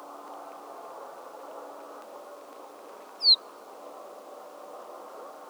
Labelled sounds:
Temminck's Lark (Eremophila bilopha)
- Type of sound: call
- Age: adult
- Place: Izoumgane, Tinghir Province, Drâa-Tafilalet, Morocco
- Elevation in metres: 1600
- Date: 2024-03-13 08:30
- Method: in the hand